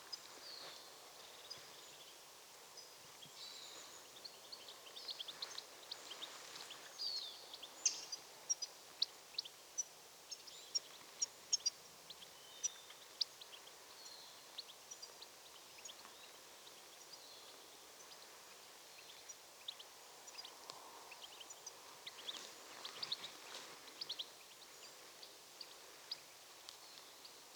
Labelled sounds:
European Goldfinch (Carduelis carduelis)
- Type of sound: flight call
- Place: Gambaiseuil, Yvelines, Île-de-France, France
- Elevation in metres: 150
- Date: 2019-12-28 09:00